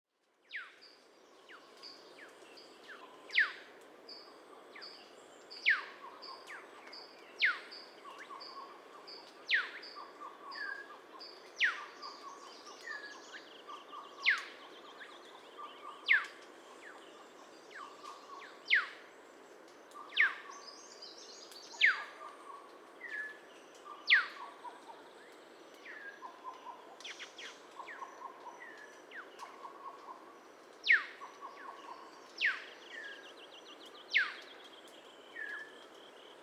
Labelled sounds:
Pollen's Vanga (Xenopirostris polleni)
- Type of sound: song
- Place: Ranomafana trail, Ranomafana NP, Fianarantsoa Prov., Madagascar
- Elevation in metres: 1000
- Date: 2015-10-31 10:52